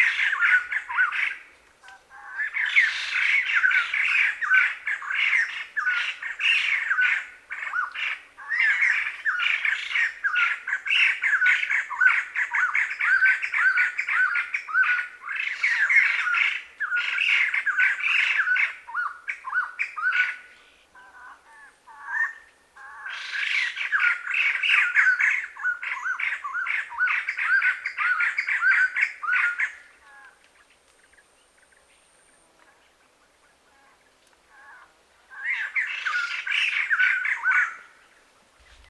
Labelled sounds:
White-crested Laughingthrush (Garrulax leucolophus)
- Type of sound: song